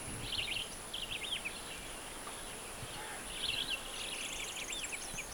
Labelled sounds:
Sombre Greenbul (Andropadus importunus)
- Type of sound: song
- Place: Unguja Ukuu (western part of Jozani NP_rarely visited_includes birds from just outside the forest), Tanzania
- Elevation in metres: 35
- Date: 2021-02-02 17:21